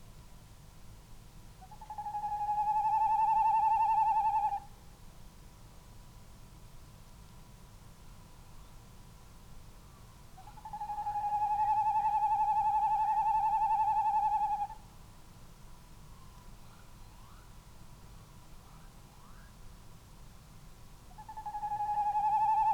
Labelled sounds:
Tawny Owl (Strix aluco)